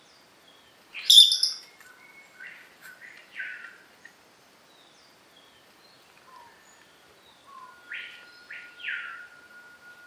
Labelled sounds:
Blue-backed Manakin (Chiroxiphia pareola)
- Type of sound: song
- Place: Araguaína, State of Tocantins Campus UFT, Brazil
- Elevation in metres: 260
- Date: 2019-07-18 6:52